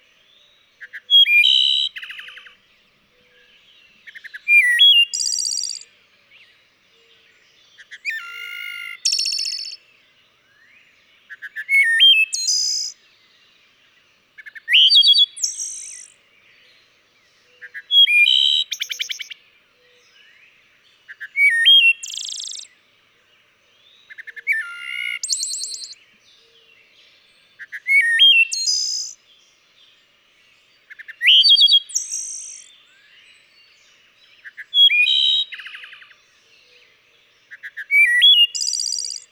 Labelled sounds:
Wood Thrush (Hylocichla mustelina)
- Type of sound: dawn song